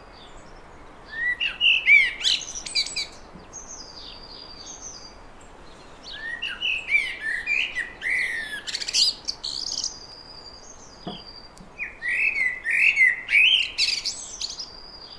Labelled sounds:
Common Blackbird (Turdus merula)
- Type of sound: song